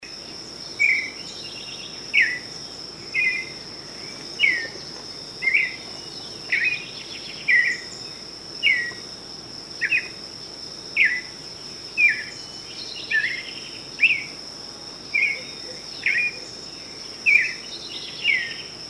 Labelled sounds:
Maranon Thrush (Turdus maranonicus)
- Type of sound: song
- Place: Zamora-Chinchipe: near Tapala, Ecuador
- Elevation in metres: 1400
- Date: 2005-02-27 16:05